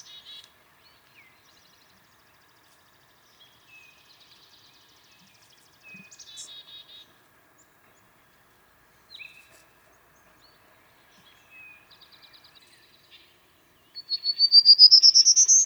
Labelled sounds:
Prairie Warbler (Setophaga discolor)
- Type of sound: song